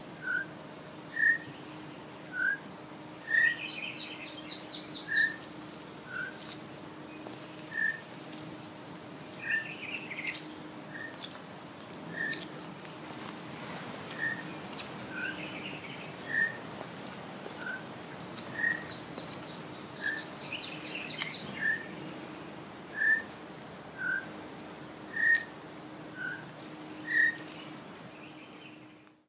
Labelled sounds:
Red-capped Robin-Chat (Cossypha natalensis)
- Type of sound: song
- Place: Chale Island, Kwale, Kenya
- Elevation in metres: 10
- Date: 2017-07-29 07:17
- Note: Probably the same bird as in XC383458. Pitch slightly lower. Recorded with iPhone 5s, some amplification and noise reduction using Audacity